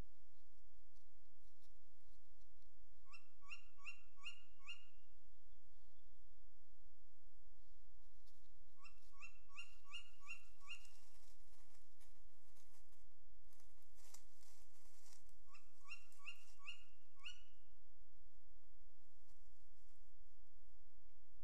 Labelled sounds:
Tawny Owl (Strix aluco)
- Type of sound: call